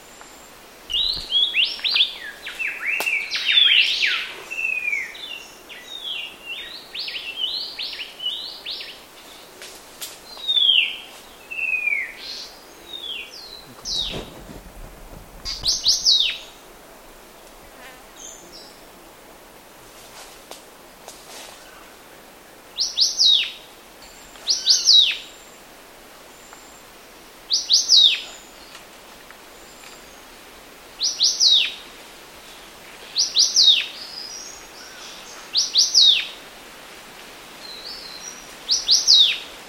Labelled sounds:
Tanimbar Monarch (Carterornis castus)
- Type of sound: call, song
- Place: Yamdena, West Maluku Tenggara, Maluku, Indonesia
- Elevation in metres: 90
- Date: 2014-10-20 10:30
- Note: The subspecies castus now often split as Loetoe Monarch